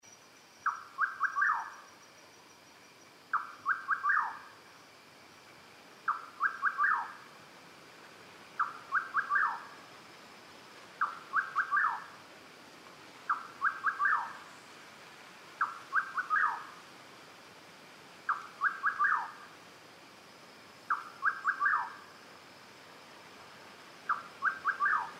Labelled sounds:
Rufous Nightjar (Antrostomus rufus)
- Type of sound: song
- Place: São João del Rei, Minas Gerais, Brazil
- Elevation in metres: 1000
- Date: 2015-08-27 19:00